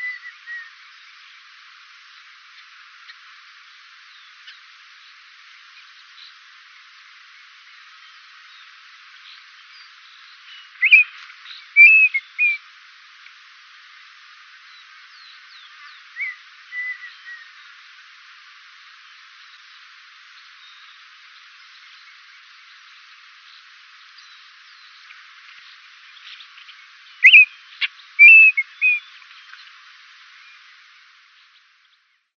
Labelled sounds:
Red-winged Tinamou (Rhynchotus rufescens)
- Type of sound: song